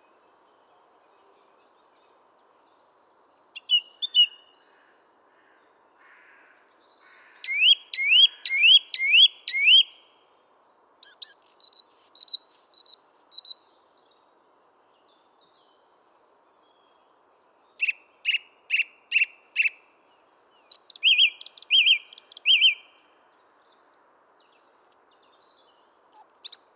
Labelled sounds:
Song Thrush (Turdus philomelos)
- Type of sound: song